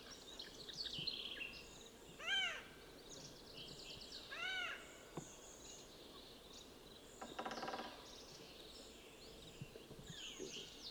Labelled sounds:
Acorn Woodpecker (Melanerpes formicivorus)